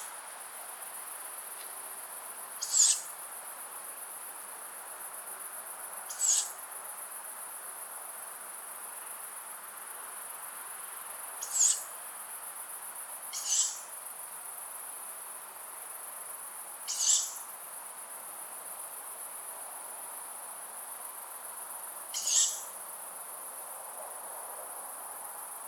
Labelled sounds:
Tawny Owl (Strix aluco)
- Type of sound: begging call